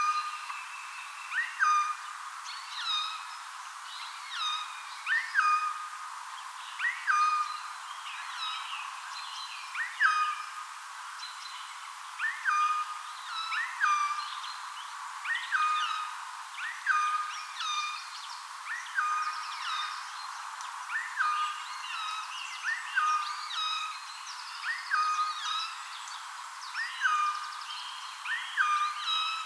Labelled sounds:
Eurasian Jay (Garrulus glandarius)
- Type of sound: song